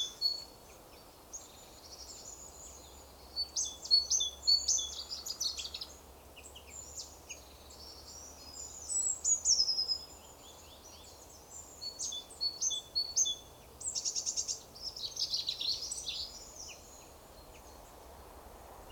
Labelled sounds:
Great Tit (Parus major)
- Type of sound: song